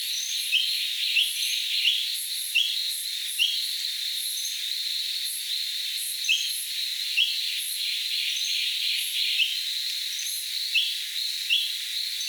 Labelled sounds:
Olive Sunbird (Cyanomitra olivacea)
- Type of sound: call
- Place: Nyumbanitu, Udzungwa Mts, Iringa Region, Tanzania
- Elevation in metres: 1660
- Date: 2002-12-11
- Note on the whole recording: This odd call is relatively common heard from this species. Not a typical sunbird call